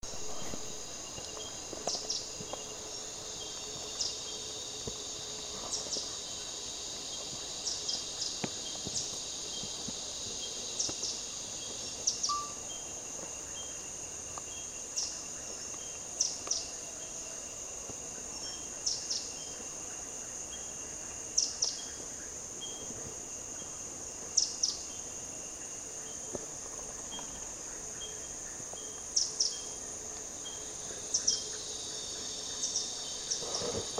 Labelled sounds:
Spotted Greenbul (Ixonotus guttatus)
- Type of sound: call, flight call
- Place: Abrafo Forest, Ghana
- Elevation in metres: 170
- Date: 2018-03-23 10:30